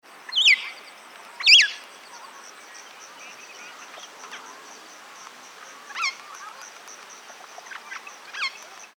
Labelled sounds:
Greater Vasa Parrot (Coracopsis vasa)
- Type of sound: flight call
- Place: Ankarafantsika National Park, Mahajanga Province, Madagascar
- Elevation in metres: 180
- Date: 2019-08-16